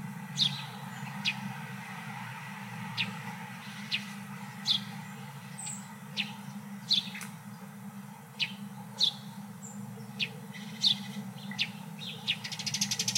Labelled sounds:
Eurasian Tree Sparrow (Passer montanus)